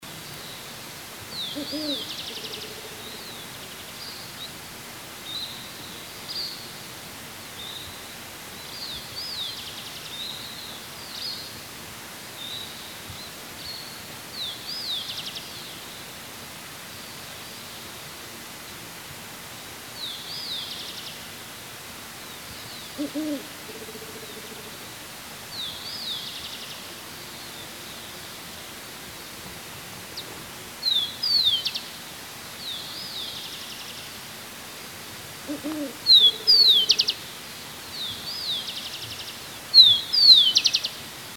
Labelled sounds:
Lesser Horned Owl (Bubo magellanicus)
- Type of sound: song
- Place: Salta: Finca El Candado, Argentina
- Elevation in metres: 2930
- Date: 2015-01-22 06:18
- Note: Bushy canyon in open grassland